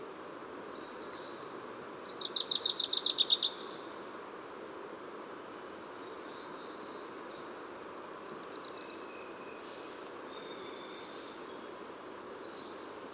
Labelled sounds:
Wilson's Warbler (Cardellina pusilla)
- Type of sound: song
- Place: Olympia, Thurston County, Washington, United States
- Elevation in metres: 20
- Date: 2019-05-01 08:11